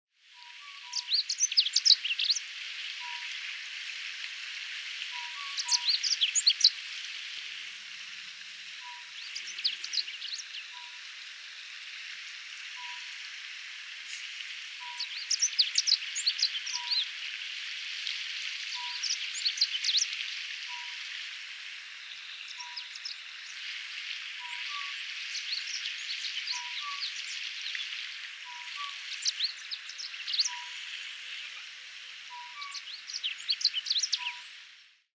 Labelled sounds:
Yellow-throated Seedeater (Crithagra flavigula)
- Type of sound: song
- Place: Melka Ghebdu, Ethiopia
- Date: 2015-12-03 10:00